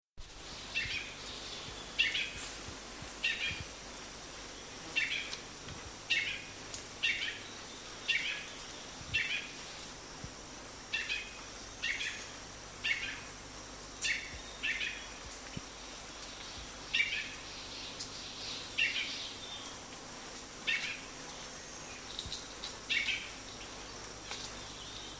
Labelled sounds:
Yellow-streaked Greenbul (Phyllastrephus flavostriatus)
- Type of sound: call
- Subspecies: uzungwensis
- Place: Ndundulu, Udzungwa Mts, Iringa Region, Tanzania
- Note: Typical call. The EF Warbler is almost at the end of the recording